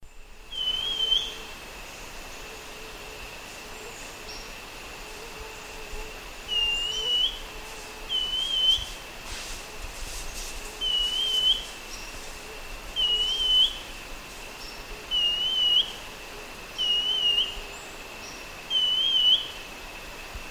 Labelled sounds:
Speckled Mourner (Laniocera rufescens)
- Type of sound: song
- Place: El Molejón, PN Saslaya, BOSAWAS, Nicaragua
- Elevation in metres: 400
- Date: 2015-04-24 12:00
- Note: Recording not modified. Primary forest, bird singing in middle level and upper understory. At first I just heard the vocalization and saw the bird later